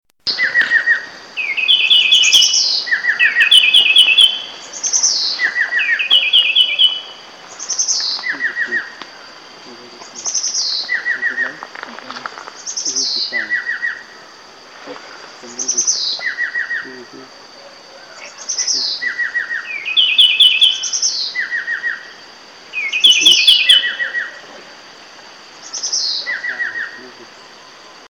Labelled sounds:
White-breasted Wood Wren (Henicorhina leucosticta)
- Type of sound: song
- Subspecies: hauxwelli
- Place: Wildsumaco, 5km NW Guagua Sumaco, Napo, Ecuador
- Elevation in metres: 1300
- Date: 2010-03-08 8:15
- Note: After playback. Two birds singing/calling